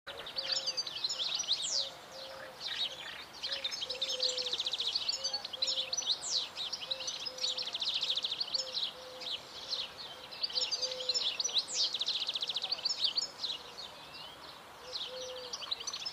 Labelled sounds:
European Goldfinch (Carduelis carduelis)
- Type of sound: call, flight call, song
- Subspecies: parva
- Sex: male
- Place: parque del alamillo, sevilla, andalucía, Spain
- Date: 2015-05-10
- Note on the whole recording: Un gran parque periurbano en el que la práctica totalidad de la vegetación es autóptona. También se aprovechó la corriente del río Guadalquivir para construir dos lagunas. Por su gran tamaño, diversidad vegetal y cercanía al cauce del río tiene una gran diversidad de especies